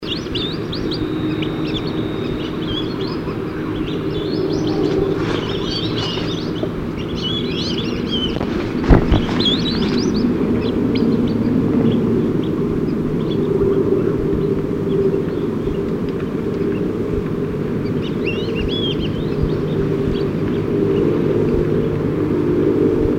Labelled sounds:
Black-bellied Whistling Duck (Dendrocygna autumnalis)
- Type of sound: call
- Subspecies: autumnalis
- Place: Guayas: Cerro Blanco, Ecuador
- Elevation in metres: 300
- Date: 1992-07-26 5:50